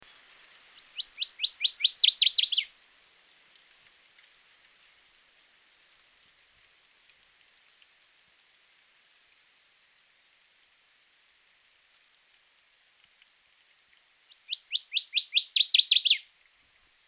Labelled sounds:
Northern Waterthrush (Parkesia noveboracensis)
- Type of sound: song
- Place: Nome-Kougarok Road, Nome, Alaska, United States
- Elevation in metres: 100
- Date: 2015-06-01 16:34